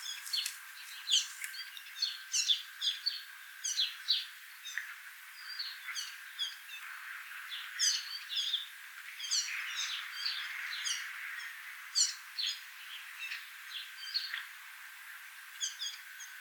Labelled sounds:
Eurasian Blackcap (Sylvia atricapilla)